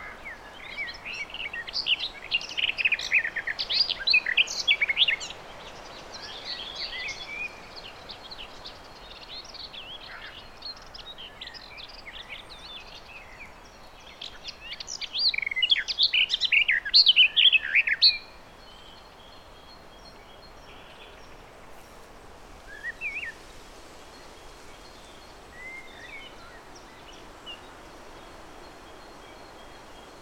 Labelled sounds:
Garden Warbler (Sylvia borin)
- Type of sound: song